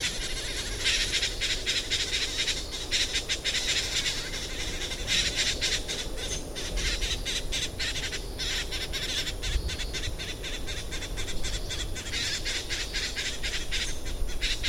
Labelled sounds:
San Blas Jay (Cyanocorax sanblasianus)
- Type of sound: song
- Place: flamingos golf club, bucerias, Nayarit, Mexico
- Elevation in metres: 10
- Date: 2016-09-01 20:00
- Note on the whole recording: wildtronics mono amplified DR05 monopod a flock. so song close, other farther